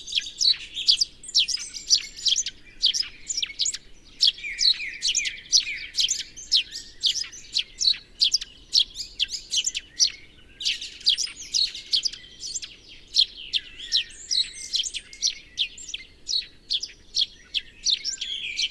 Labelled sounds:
Eurasian Tree Sparrow (Passer montanus)
- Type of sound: call